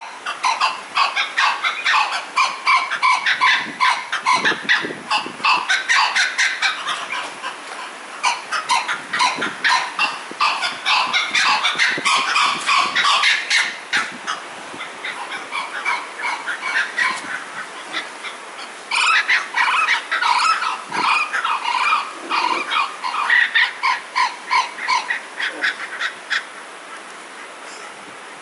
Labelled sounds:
Blue-winged Kookaburra (Dacelo leachii)
- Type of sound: call
- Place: Saunders Beach, Queensland, Australia
- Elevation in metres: 10
- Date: 2016-08-29 16:00
- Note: 2 Females calling